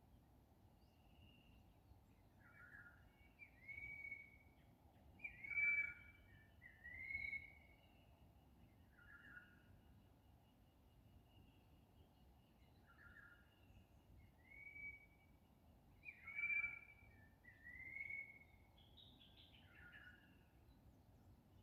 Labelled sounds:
Fan-tailed Cuckoo (Cacomantis flabelliformis)